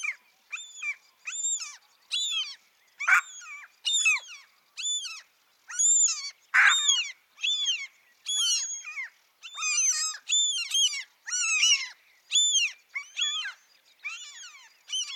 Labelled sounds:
Common Gull (Larus canus)
- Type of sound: alarm call